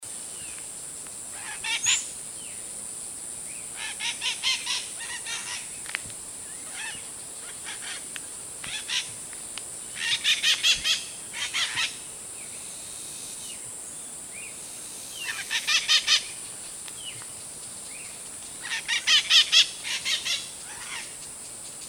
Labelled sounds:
White-eyed Parakeet (Psittacara leucophthalmus)
- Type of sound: call
- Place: Parque Nacional Chaco, Argentina
- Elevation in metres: 80
- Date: 2015-01-03 16:00
- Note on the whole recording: 2 birds perched on a tree